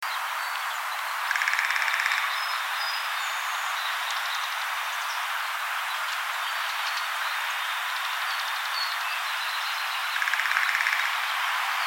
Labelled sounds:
American Crow (Corvus brachyrhynchos)
- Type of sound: call
- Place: 2310 North Wygant Street, North Portland, Multnomah County, Oregon, United States
- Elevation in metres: 60
- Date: 2020-02-26 13:26